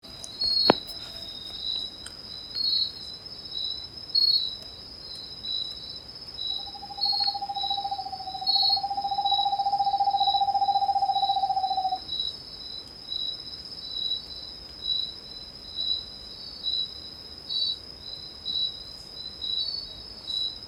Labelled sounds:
Foothill Screech Owl (Megascops roraimae)
- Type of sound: song
- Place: Pico relampagos, Reserva La Cristalina, Pimonte Cauca, Colombia
- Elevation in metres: 1300
- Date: 2022-04-13 18:10